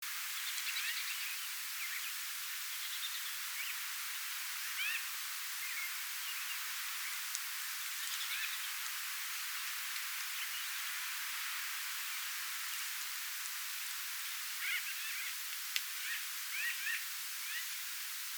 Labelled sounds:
Pinyon Jay (Gymnorhinus cyanocephalus)
- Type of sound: call
- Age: adult
- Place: McKenzie Hwy, Sisters, Deschutes County, Oregon, United States
- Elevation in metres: 1000
- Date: 2020-02-29 12:31